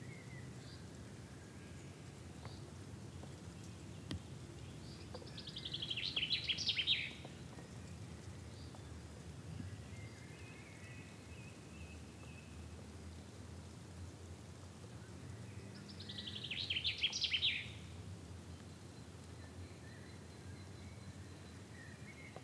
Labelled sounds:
Common Chaffinch (Fringilla coelebs)
- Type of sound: song